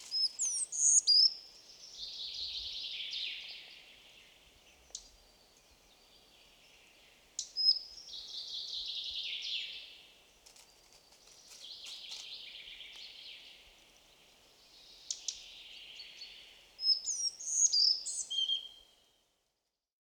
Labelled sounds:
Collared Flycatcher (Ficedula albicollis)
- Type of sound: song